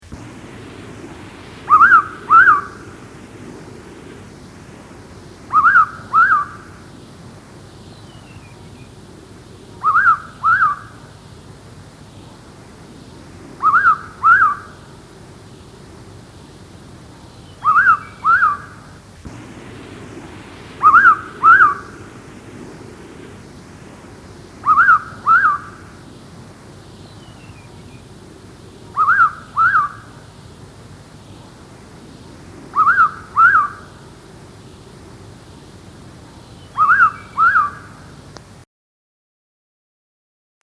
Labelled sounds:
Mangrove Pitta (Pitta megarhyncha)
- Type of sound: song
- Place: Krabi, Thailand